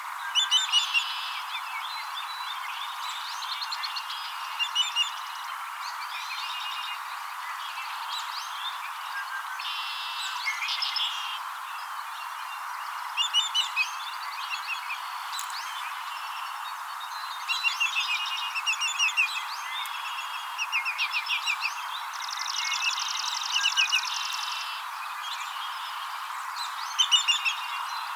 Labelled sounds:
Greater Yellowlegs (Tringa melanoleuca)
- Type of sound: call
- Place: Hawk Rise Sanctuary (near Linden), Union County, New Jersey, United States
- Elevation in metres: 0
- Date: 2021-05-15 07:00